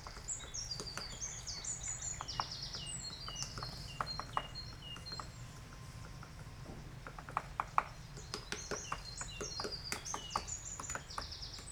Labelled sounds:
Great Spotted Woodpecker (Dendrocopos major)
- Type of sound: call